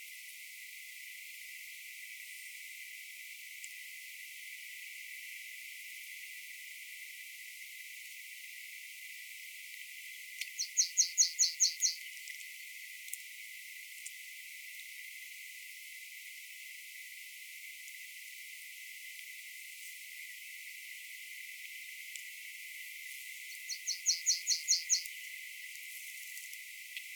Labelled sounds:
White-capped Bunting (Emberiza stewarti)
- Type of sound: song